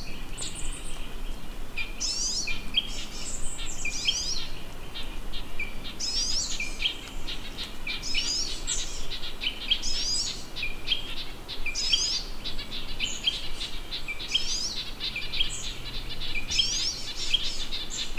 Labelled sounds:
Red Crossbill (Loxia curvirostra)
- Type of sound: call